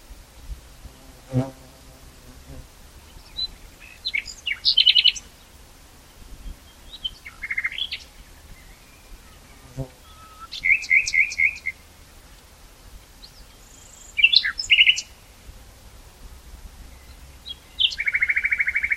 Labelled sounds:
Common Nightingale (Luscinia megarhynchos)
- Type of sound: song